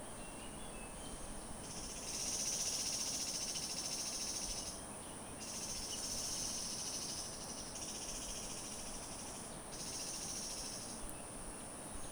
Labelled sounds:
Grey-headed Parrotbill (Psittiparus gularis)
- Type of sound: call
- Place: Sanming, Fujian, China
- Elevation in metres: 380
- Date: 2023-04-28 15:18